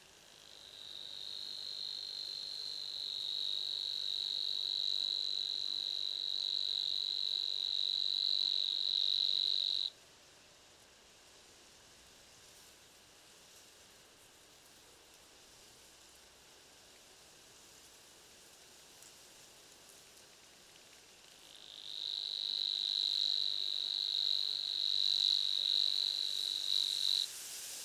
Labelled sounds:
Savi's Warbler (Locustella luscinioides)
- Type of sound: song
- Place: Observatoire de la Réserve Naturelle de l'Estuaire de la Seine (near Gonfreville-l'Orcher), Seine-Maritime, Normandie, France
- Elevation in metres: 10
- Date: 2022-04-26 20:25